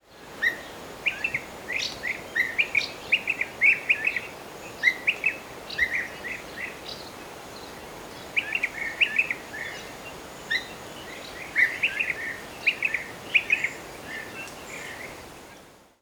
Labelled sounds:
European Bee-eater (Merops apiaster)
- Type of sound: begging call, call, flight call, hatchling or nestling
- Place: observatorio del acebrón, el rocío, huelva, andalucía, Spain
- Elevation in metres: 10
- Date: 2022-07-02 16:19